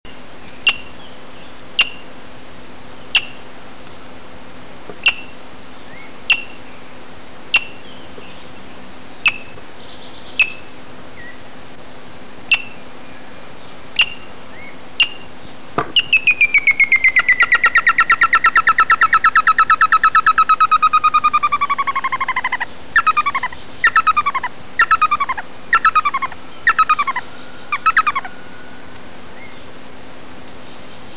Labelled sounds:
Slaty Bristlefront (Merulaxis ater)
- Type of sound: call, song
- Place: Itatiaia NP, RJ, Brazil
- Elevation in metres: 1000